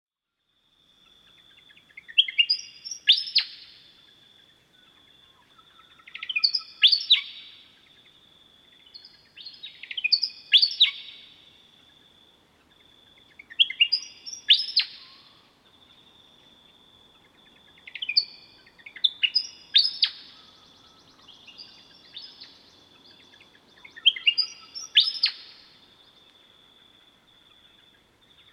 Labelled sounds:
Willie Wagtail (Rhipidura leucophrys)
- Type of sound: song
- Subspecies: leucophrys
- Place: Warrumbungle National Park, New South Wales, Australia
- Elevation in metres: 460
- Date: 2015-03-31 06:30